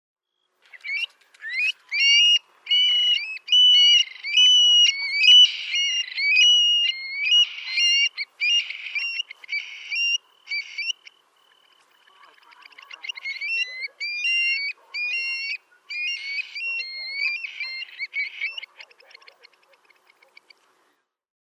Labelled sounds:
Eurasian Stone-curlew (Burhinus oedicnemus)
- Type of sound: call, song
- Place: Bács-Kiskun, Hungary
- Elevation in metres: 110
- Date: 2020-08-13 19:00